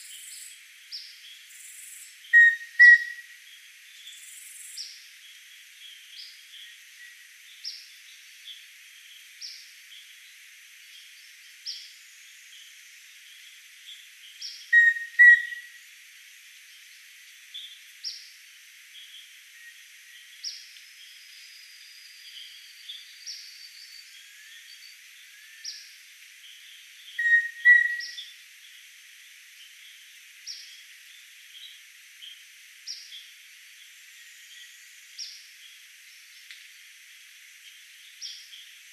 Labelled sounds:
Rufous-breasted Antthrush (Formicarius rufipectus)
- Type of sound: song